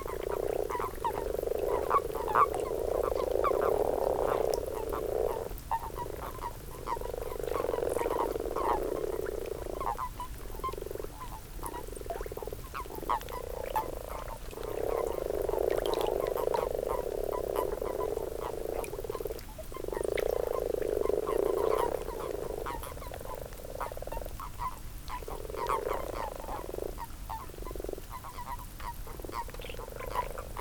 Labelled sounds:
Common Frog (Rana temporaria)
- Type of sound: advertisement call